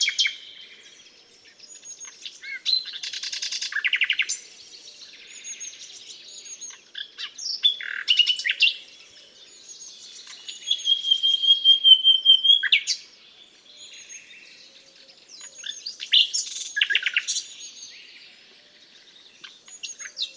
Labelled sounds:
Common Nightingale (Luscinia megarhynchos)
- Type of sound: song